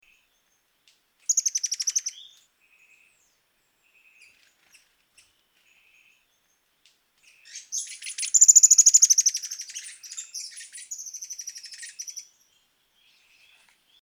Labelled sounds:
Roraiman Flycatcher (Myiophobus roraimae)
- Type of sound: call, song
- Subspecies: rufipennis
- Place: Tepui Trail, Cabañas Yankuam, Zamora-Chinchipe, Ecuador
- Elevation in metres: 1500
- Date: 2013-01-30 10:00